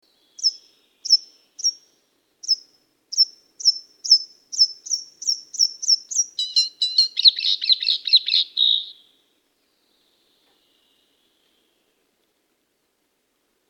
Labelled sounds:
Bluethroat (Luscinia svecica)
- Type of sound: song
- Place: Koppelo, Inari, Lapland, Finland
- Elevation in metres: 130
- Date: 1998-06-10 04:30